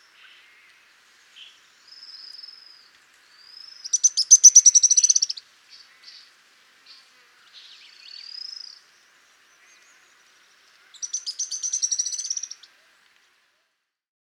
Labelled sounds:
Stripe-crowned Spinetail (Cranioleuca pyrrhophia)
- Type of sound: song